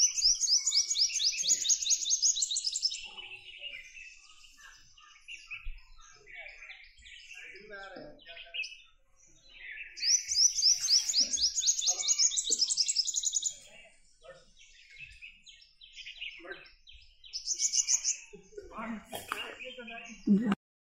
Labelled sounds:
Purple Sunbird (Cinnyris asiaticus)
- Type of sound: call